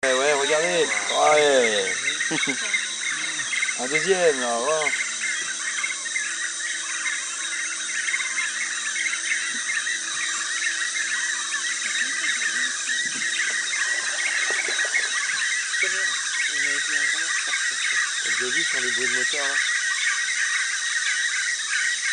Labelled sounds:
Black-fronted Nunbird (Monasa nigrifrons)
- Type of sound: b
- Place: Brazil Reserva de Desenvolvimento Sustentavel Mamiraua, Brazil
- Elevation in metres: 35
- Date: 2009-03-16 18:36